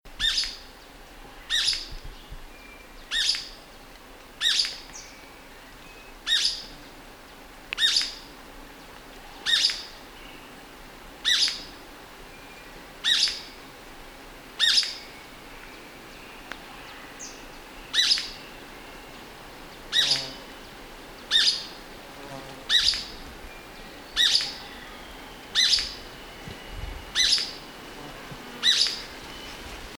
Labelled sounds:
Golden-crowned Flycatcher (Myiodynastes chrysocephalus)
- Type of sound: song
- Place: Florida, Departamento de Santa Cruz, Bolivia
- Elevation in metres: 1100
- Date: 2019-09-26 14:24